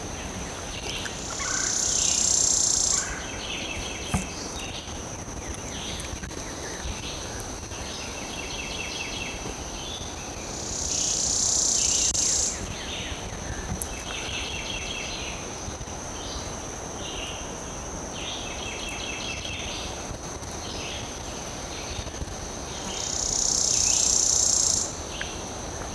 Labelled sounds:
Worm-eating Warbler (Helmitheros vermivorum)
- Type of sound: song
- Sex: male
- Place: 1C (near Mansfield), De Soto Parish, Louisiana, United States
- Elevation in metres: 70
- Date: 2014-06-19 10:23
- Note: Two males at this location. Hunter quad survey. Marker approximate. All 14 nw La breeding warblers located by Hubert and I before morning over- in one quad